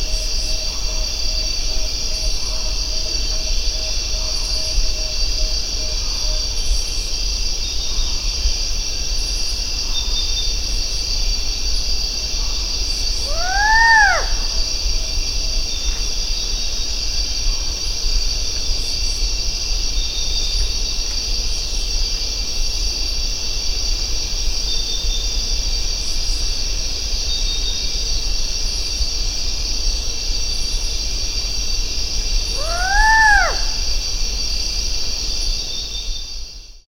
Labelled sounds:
Black-banded Owl (Strix huhula)
- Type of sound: call?